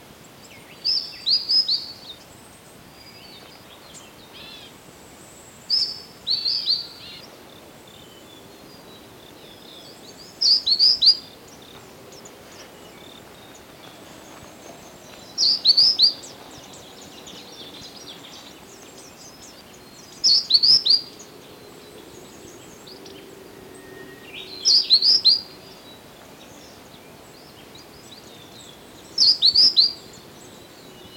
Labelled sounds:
Citrine Canary-flycatcher (Culicicapa helianthea)
- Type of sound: song
- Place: Luzon; Mt. Polis, Philippines
- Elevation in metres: 1900
- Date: 1985-03-06 08:30
- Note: One high up in trees, on open forest slope below the pass